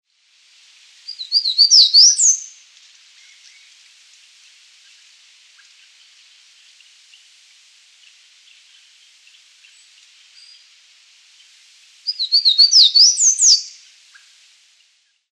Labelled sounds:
Golden-crowned Warbler (Basileuterus culicivorus)
- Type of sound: song
- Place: Yaguarete Forest, San Pedro, Paraguay
- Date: 2000-08-11